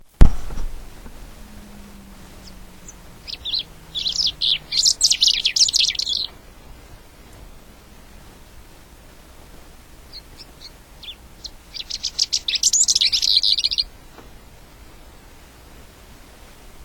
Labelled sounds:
Fawn-colored Lark (Calendulauda africanoides)
- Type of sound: song
- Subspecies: africanoides
- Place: Ganyesa, Bophirima, North West, South Africa
- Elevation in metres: 1300
- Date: 2010-06-05 11:00